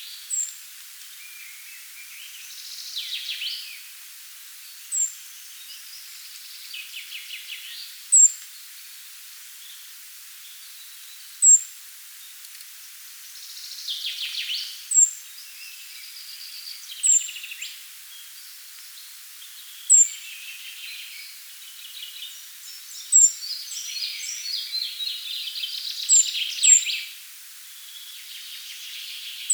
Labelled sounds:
Eurasian Treecreeper (Certhia familiaris)